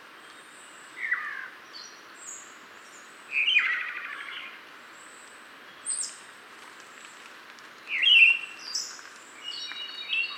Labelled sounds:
Amami Thrush (Zoothera major)
- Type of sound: song